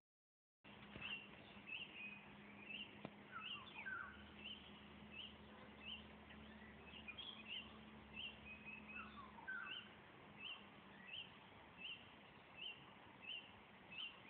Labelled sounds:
Black-hooded Oriole (Oriolus xanthornus)
- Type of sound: call
- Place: Maharashtra, India
- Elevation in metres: 400
- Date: 2013-02-16 10:30
- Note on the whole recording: Habitat: Moist deciduos forest along a dried stream